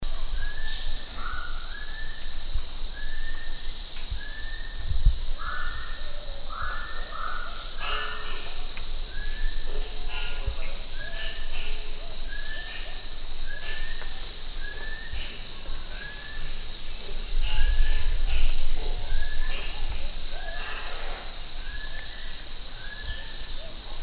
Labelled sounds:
Rufous-collared Kingfisher (Actenoides concretus)
- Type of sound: dawn song
- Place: Ulu Mudah, Kedah (nr Earth Lodge), Malaysia
- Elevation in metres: 120
- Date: 2011-11-14 06:50
- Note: not seen. [Unfortunate noises from the kitchen]